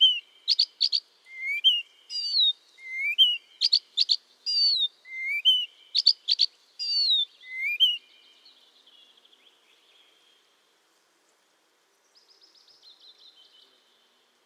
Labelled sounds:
Blyth's Reed Warbler (Acrocephalus dumetorum)
- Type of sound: song